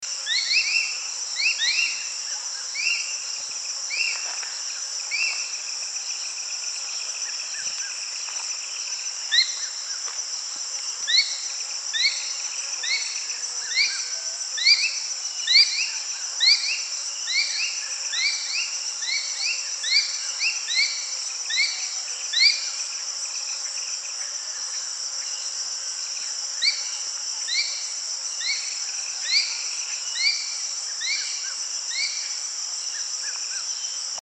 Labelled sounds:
Shikra (Accipiter badius)
- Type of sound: flight call
- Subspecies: polyzonoides
- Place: Dzalamyama - s of lodge nr dambo, Central Region, Malawi
- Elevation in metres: 1200
- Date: 2015-12-12 14:16